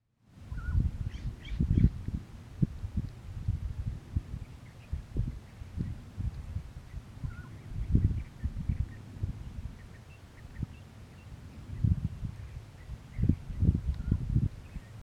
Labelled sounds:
Mountain Quail (Oreortyx pictus)
- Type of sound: call
- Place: Trabuco Canyon, Orange County, California, United States
- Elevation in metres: 280
- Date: 2016-02-27 09:34